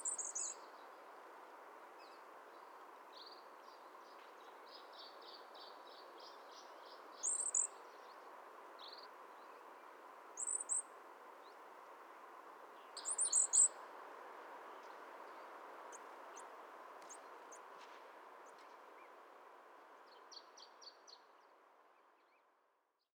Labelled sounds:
Goldcrest (Regulus regulus)
- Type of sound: call